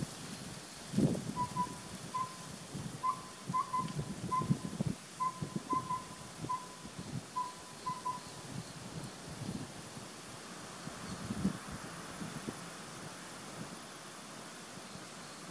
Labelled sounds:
Collared Owlet (Taenioptynx brodiei)
- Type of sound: song
- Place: Fraser's Hill, Pahang, Malaysia
- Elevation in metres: 1200
- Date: 2018-01-14 18:30